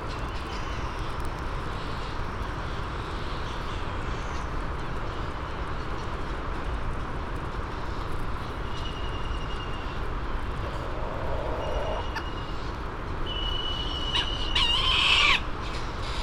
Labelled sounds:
Bonin Petrel (Pterodroma hypoleuca)